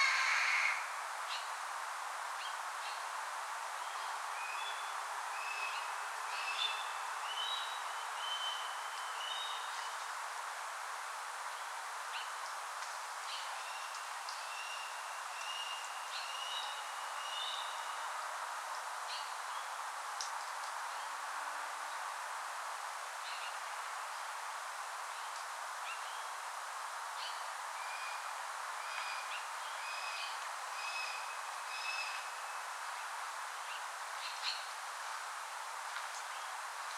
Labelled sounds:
Harris's Hawk (Parabuteo unicinctus)
- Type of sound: call